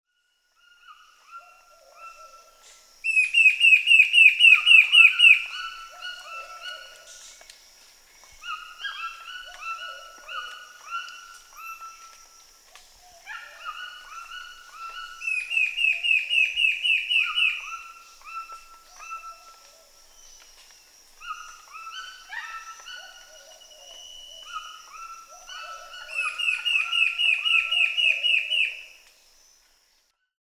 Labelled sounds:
Sooty Antbird (Percnostola fortis)
- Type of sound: canto
- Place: Linha C-30, Brazil
- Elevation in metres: 100
- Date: 2018-07-07 08:40